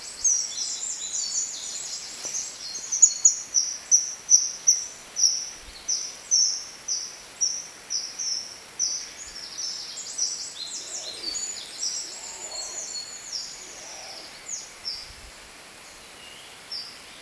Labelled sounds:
Common Kingfisher (Alcedo atthis)
- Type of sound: call, duet, song
- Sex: female, male
- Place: Silenieki, Rugāju pagasts, Balvi Municipality, Latvia
- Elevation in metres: 100
- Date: 2021-04-08 10:00